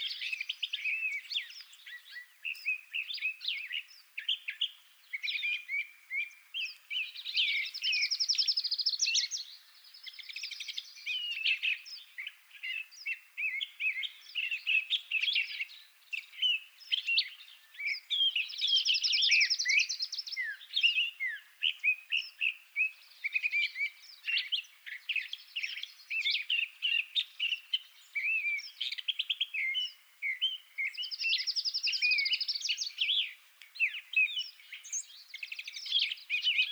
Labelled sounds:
Crissal Thrasher (Toxostoma crissale)
- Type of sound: song